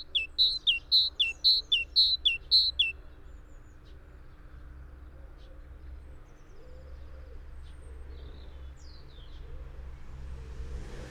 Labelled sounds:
Great Tit (Parus major)